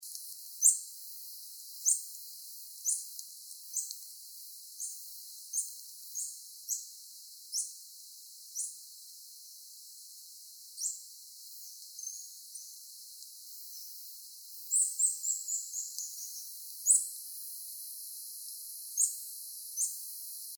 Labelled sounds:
Grey-chinned Hermit (Phaethornis griseogularis)
- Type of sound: call, song
- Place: Pava Negra Nature Reserve - Florencia, Caquetá., Colombia
- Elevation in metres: 1400
- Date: 2021-04-22 09:00